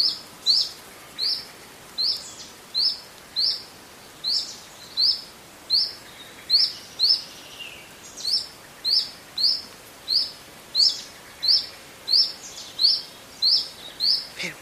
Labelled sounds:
Common Chiffchaff (Phylloscopus collybita)
- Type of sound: call